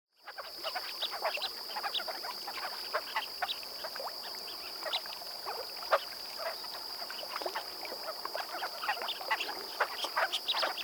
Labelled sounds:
Blue-winged Teal (Spatula discors)
- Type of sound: call
- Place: Scrub Ridge Trail, Merritt Island NWR, Brevard County, Florida, United States
- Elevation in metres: 0
- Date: 2014-02-26 10:41